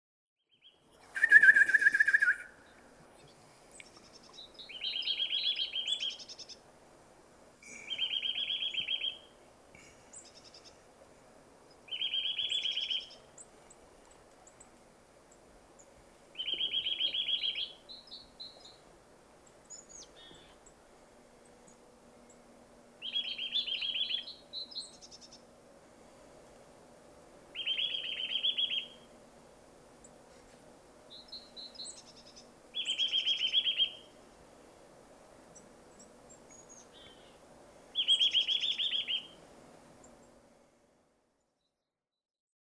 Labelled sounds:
Eurasian Nuthatch (Sitta europaea)
- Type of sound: call
- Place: Sula, Møre og Romsdal, Norway
- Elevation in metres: 220
- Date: 2013-03-23 09:00
- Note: Response from whistling